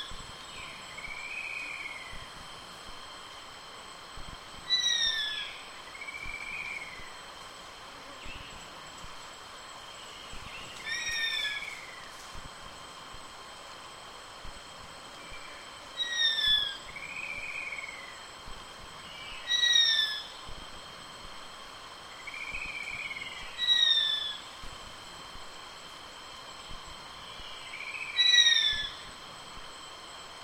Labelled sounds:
Black-capped Lory (Lorius lory)
- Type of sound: call